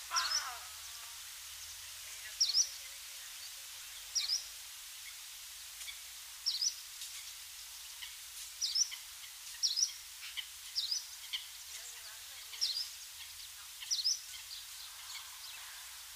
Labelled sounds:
Hume's Leaf Warbler (Phylloscopus humei)
- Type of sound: call